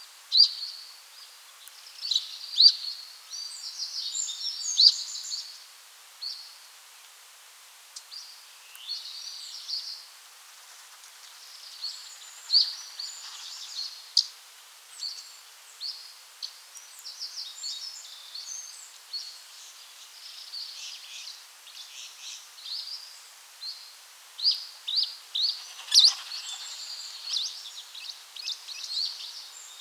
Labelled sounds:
Eurasian Crag Martin (Ptyonoprogne rupestris)
- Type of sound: alarm call, call, flight call, song
- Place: Parque Nacional de Monfragüe (near Torrejón el Rubio), Cáceres, Extremadura, Spain
- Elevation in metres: 260
- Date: 2018-07-01 07:00